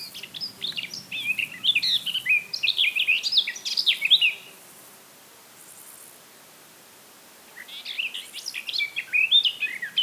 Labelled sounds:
Garden Warbler (Sylvia borin)
- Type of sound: song